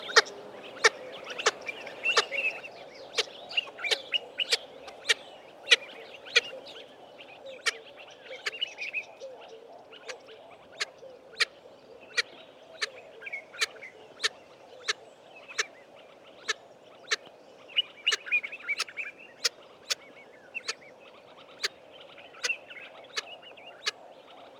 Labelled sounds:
Red-necked Spurfowl (Pternistis afer)
- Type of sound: alarm call
- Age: adult
- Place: Makana Local Municipality (near Grahamstown), Western District, Eastern Cape, South Africa
- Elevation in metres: 440
- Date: 2021-04-14 09:00
- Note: One bird making the alarm call as my vehicle approached the small family group on the roadside in autumn